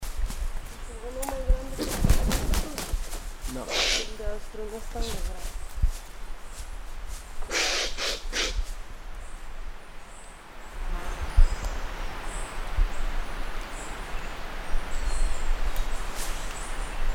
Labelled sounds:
Black Vulture (Coragyps atratus)
- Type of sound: call
- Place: Cuericí, Cartago, Costa Rica
- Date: 2009-06-19